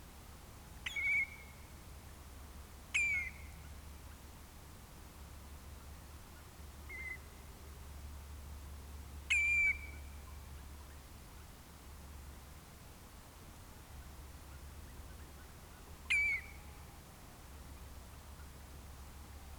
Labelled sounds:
Common Redshank (Tringa totanus)
- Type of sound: call